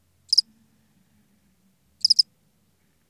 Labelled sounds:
House cricket (Acheta domesticus)
- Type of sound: calling song
- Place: from pet shop, Netherlands
- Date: 1992-08-28